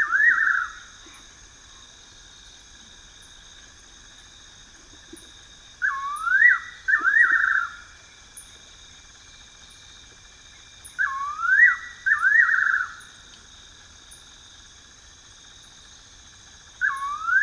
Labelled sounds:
Fiery-necked Nightjar (Caprimulgus pectoralis)
- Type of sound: song